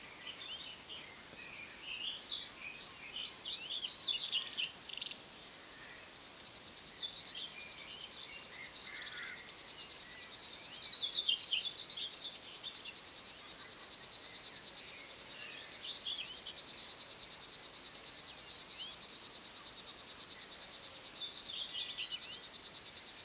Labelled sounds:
River Warbler (Locustella fluviatilis)
- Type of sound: song